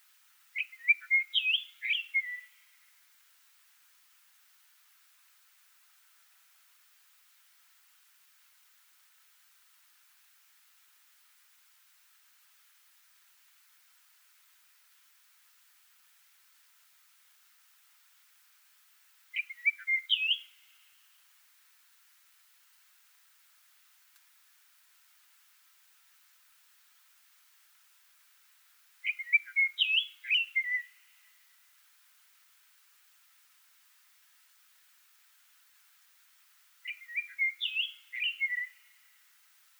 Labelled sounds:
Scott's Oriole (Icterus parisorum)
- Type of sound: song